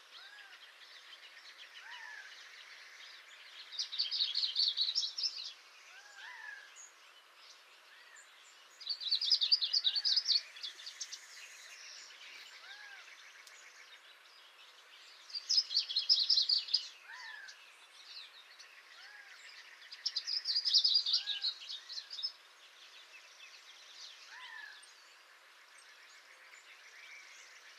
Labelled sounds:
Audubon's Warbler (Setophaga auduboni)